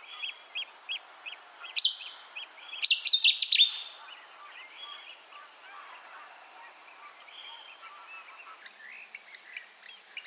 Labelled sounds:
Cetti's Warbler (Cettia cetti)
- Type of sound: song